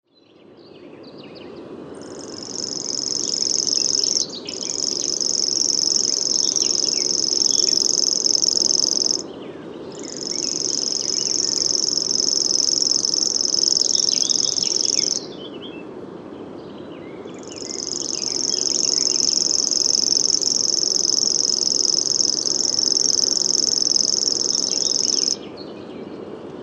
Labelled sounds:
Common Grasshopper Warbler (Locustella naevia)
- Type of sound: song
- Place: Riedspitze, Mannheim, Germany
- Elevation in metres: 97
- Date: 2011-05-08 07:45
- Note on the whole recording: Bird sang for about two weeks in the same area. I never heard it give longer sequences of song than the rather short ones recorded here.Recording equipment: Tascam HD P2, Telinga Pro7 Stereo Dat Mic